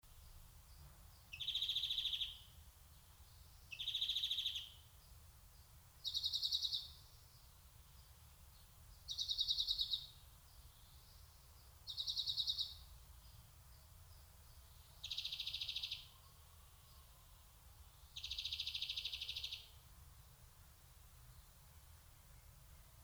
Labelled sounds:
European Greenfinch (Chloris chloris)
- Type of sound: song
- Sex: male
- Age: adult
- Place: Córdoba, Córdoba, Andalucía, Spain
- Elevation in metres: 130
- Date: 2018-03-26
- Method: in the hand
- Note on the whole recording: grabado en mi patio. el motivo de la presencia de tantas especies de aves en mi casa es que al lado hahy un palacio antiguo con una gran zona ajardinada